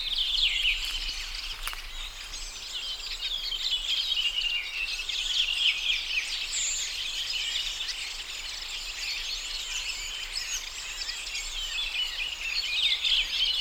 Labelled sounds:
Redwing (Turdus iliacus)